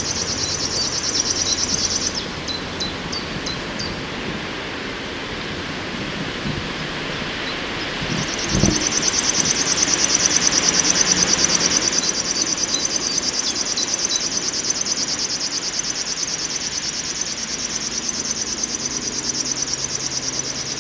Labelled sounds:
River Warbler (Locustella fluviatilis)
- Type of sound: song